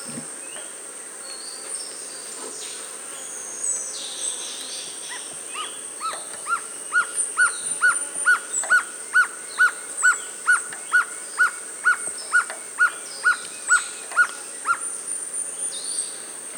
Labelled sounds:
Amazonian Trogon (Trogon ramonianus)
- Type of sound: song
- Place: Humaitá, Amazonas, Brazil
- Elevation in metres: 60
- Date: 2023-09-28 09:00